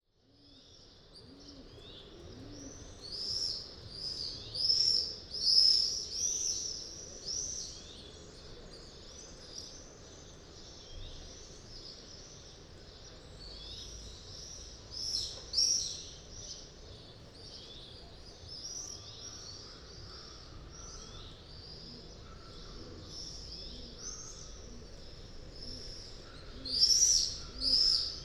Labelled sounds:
Common Swift (Apus apus)
- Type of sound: call, flight call
- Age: adult
- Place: La Moraña (near Arévalo), Ávila, Castilla y León, Spain
- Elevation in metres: 800
- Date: 2022-07-03 11:00
- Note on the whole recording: Swifts going in and out of the nest around a church. Also `screaming party´